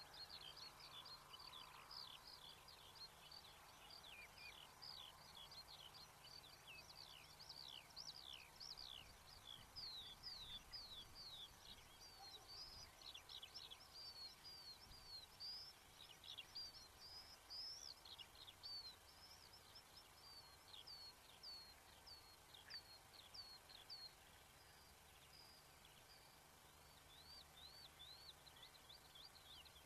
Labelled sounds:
Common Redshank (Tringa totanus)